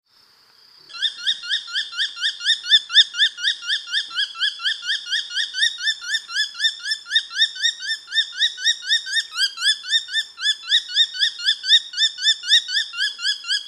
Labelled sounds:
White-bellied Goshawk (Accipiter haplochrous)
- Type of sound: call or alarmcall
- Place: Les Grandes Fongeres, Farino, New Caledonia, France
- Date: 2009-07-03